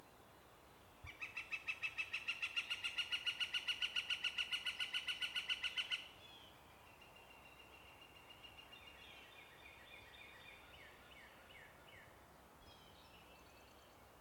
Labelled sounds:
Northern Flicker (Colaptes auratus)
- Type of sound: call
- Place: Frick Park (near Pittsburgh), Allegheny County, Pennsylvania, United States
- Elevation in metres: 240
- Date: 2020-04-05 09:30